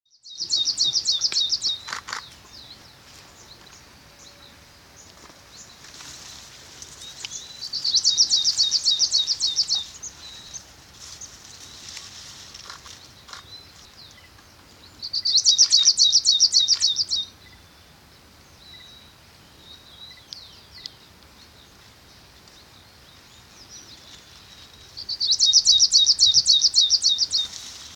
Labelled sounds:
Stripe-tailed Yellow Finch (Sicalis citrina)
- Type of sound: song
- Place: Dourado, São Paulo, Brazil
- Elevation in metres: 700
- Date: 2014-01-06 09:30